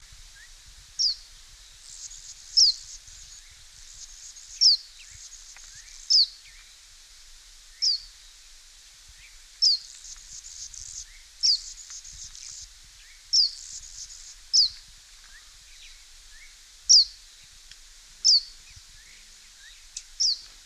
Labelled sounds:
Verdin (Auriparus flaviceps)
- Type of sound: call
- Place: Anza-Borrego desert, CA, United States
- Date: 2007-02-20 07:10
- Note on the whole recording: ID certainty 90%. (Archiv. tape 500 side A track 455 seq. A)